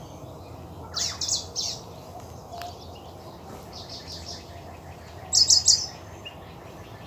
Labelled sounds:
Red-headed Myzomela (Myzomela erythrocephala)
- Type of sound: song
- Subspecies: erythrocephala
- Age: adult
- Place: Charles Darwin University, Darwin Municipality, Northern Territory, Australia
- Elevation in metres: 10
- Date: 2021-06-19 07:58